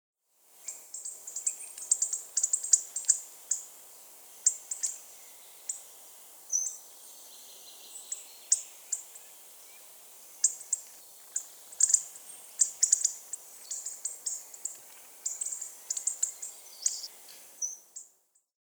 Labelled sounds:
Hawfinch (Coccothraustes coccothraustes)
- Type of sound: call
- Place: Rotlia Stange, County of Hedmark, Norway
- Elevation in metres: 150
- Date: 2013-04-27 10:00